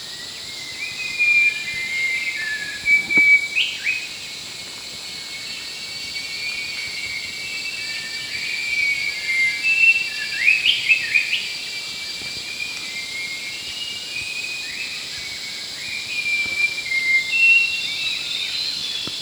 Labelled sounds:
Rufous-crowned Babbler (Malacopteron magnum)